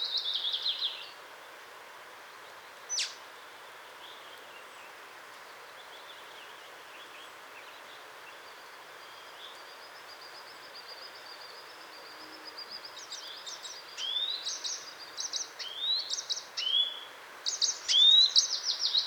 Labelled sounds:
Icterine Warbler (Hippolais icterina)
- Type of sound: song